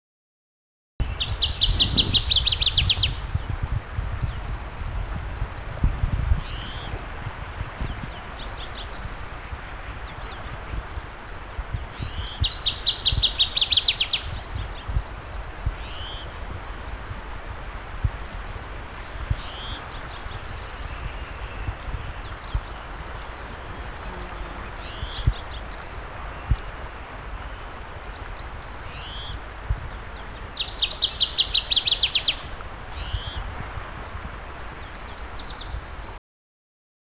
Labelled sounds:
Northern Waterthrush (Parkesia noveboracensis)
- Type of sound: song
- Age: adult
- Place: Sieben, Lewis and Clark County, Montana, United States
- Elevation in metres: 1300
- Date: 2023-05-19 10:14
- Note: File was normalized using Oceanaudio freeware to -3db. Bird was observed singing in willow shrubs streamside along Little Prickly Pear Creek. Slight wind